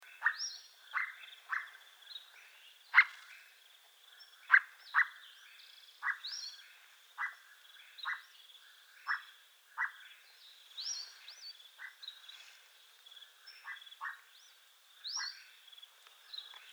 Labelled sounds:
Mexican Whip-poor-will (Antrostomus arizonae)
- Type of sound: call
- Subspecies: arizonae
- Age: adult
- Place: Pinery Canyon, Chiricahua Mountains, Cochise County, Arizona, United States
- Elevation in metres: 2100
- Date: 2020-06-25 04:32
- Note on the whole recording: whip notes in flight and then perched